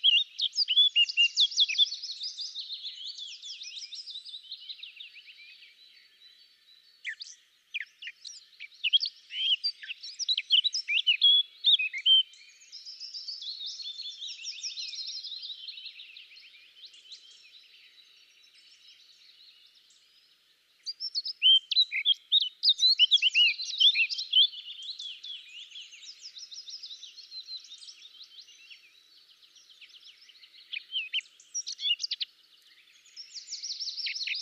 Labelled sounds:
Eurasian Blackcap (Sylvia atricapilla)
- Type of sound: song